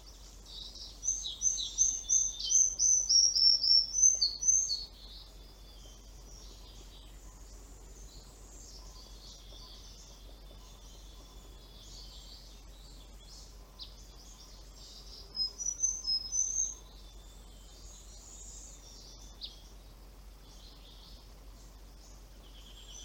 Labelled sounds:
White-gorgeted Flycatcher (Anthipes monileger)
- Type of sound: song